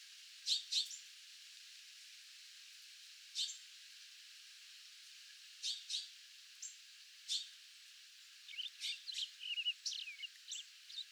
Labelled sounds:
Townsend's Solitaire (Myadestes townsendi)
- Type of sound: song